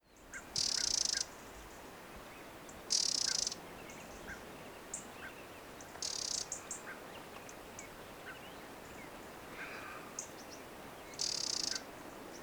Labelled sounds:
Eurasian Wren (Troglodytes troglodytes)
- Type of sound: call, song
- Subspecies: kabylorum
- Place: Tinja, Gouvernorat de Bizerte, Tunisia
- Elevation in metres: 50
- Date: 2016-02-03 15:30